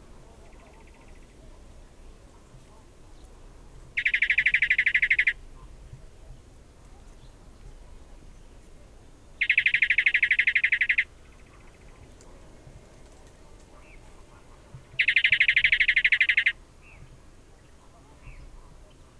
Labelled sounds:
Mangrove Vireo (Vireo pallens)
- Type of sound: call